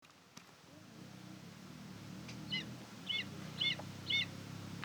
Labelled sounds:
Upland Buzzard (Buteo hemilasius)
- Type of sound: call
- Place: Hanle, India
- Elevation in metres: 4300
- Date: 2021-08-22 18:27